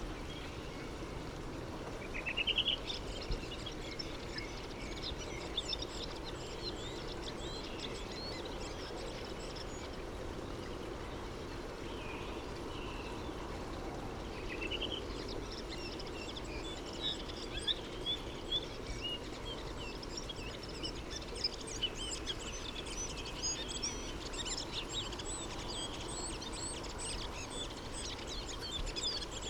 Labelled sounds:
Redwing (Turdus iliacus)
- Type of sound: song